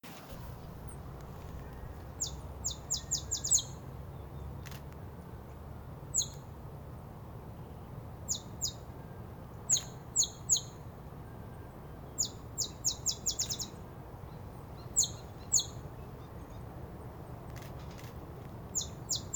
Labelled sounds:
Rufous-winged Sparrow (Peucaea carpalis)
- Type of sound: Pair reunion duet / Sonido de Reunión de grupo familiar, song
- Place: Hermosillo, Hermosillo Municipality, Sonora, Mexico
- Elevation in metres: 260
- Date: 2019-11-29 07:00
- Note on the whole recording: Grupo familiar al menos 3 individuos vistos, uno de los individuos cantaba y luego se escuchan los sonidos del grupo familiar reuniendose